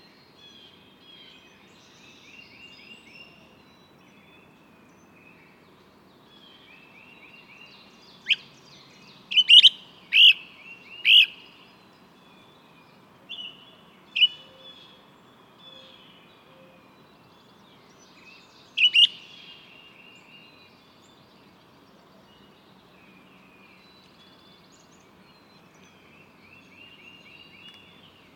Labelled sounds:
Great Crested Flycatcher (Myiarchus crinitus)
- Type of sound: call